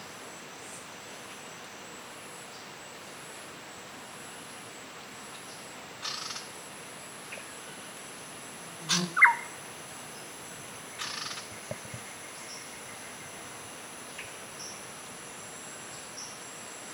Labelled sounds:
Black-bellied Wren (Pheugopedius fasciatoventris)
- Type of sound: call